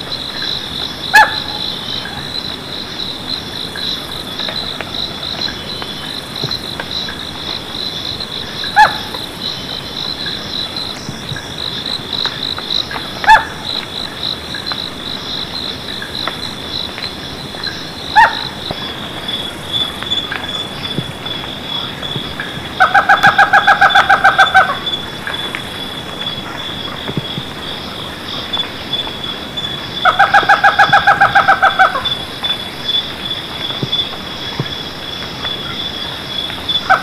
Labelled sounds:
Flores Scops Owl (Otus alfredi)
- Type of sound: call